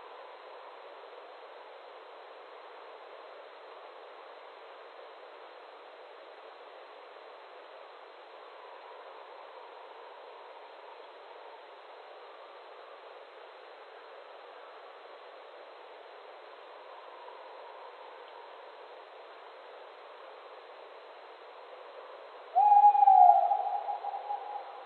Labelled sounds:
Tawny Owl (Strix aluco)
- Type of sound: song